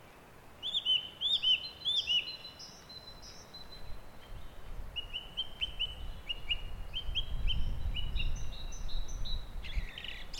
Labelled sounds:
Song Thrush (Turdus philomelos)
- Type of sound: song
- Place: Isle of Rum, Scotland, United Kingdom
- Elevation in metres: 10
- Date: 2021-03-18 09:30